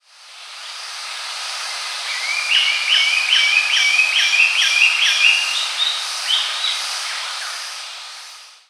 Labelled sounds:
Dusky Broadbill (Corydon sumatranus)
- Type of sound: song
- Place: KM 16-18, Kaengkrachan NP, Thailand
- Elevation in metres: 380
- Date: 2014-04-03 13:00
- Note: A member of the family in the process of building its nest near the road